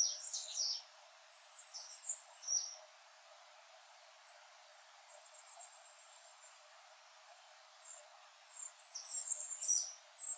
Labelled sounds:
Marsh Tit (Poecile palustris)
- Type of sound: call